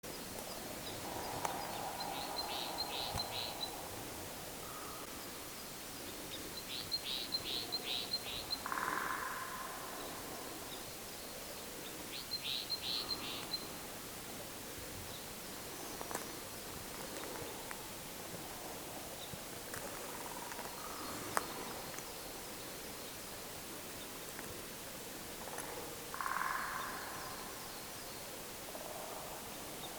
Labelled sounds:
Red Crossbill (Loxia curvirostra)
- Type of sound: call, song
- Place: Morkinskiy rayon, Mari El Republic, Russian Federation
- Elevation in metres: 80
- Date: 2015-04-04 09:00